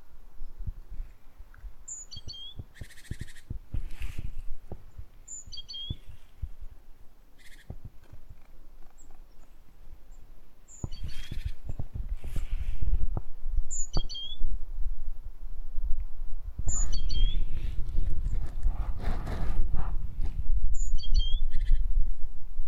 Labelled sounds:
Great Tit (Parus major)
- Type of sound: call